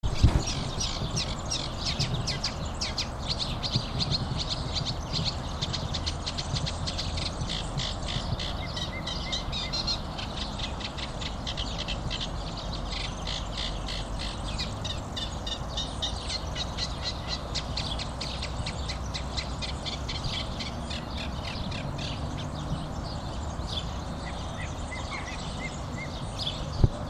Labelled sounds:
African Reed Warbler (Acrocephalus baeticatus)
- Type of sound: song
- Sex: male
- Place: parque del alamillo, sevilla, andalucía, Spain
- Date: 2014-05-18
- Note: A great park with natural vegetation. Un gran parque periurbano con árboles y arbustos autóptonos de muy variadas especies